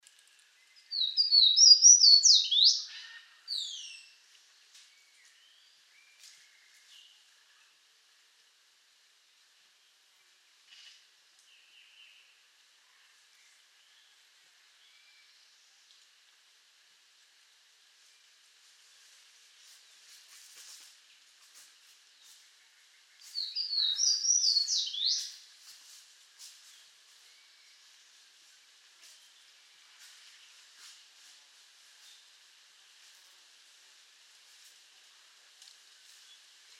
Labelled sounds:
Fan-tailed Warbler (Basileuterus lachrymosus)
- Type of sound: song
- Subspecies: tephrus
- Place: REMM-- El Chalate Grande, Sonora, MX, Mexico
- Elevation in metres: 700
- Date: 2018-05-13 10:05
- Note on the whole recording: Arroyo Palmarito